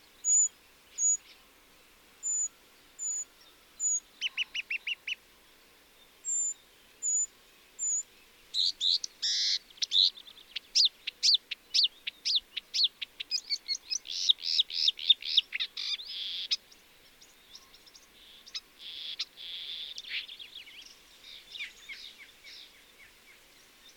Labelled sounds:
Marsh Warbler (Acrocephalus palustris)
- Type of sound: song